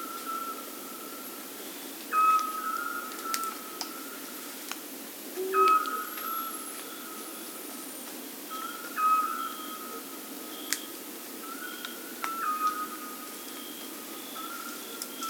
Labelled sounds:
Eurasian Scops Owl (Otus scops)
- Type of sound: song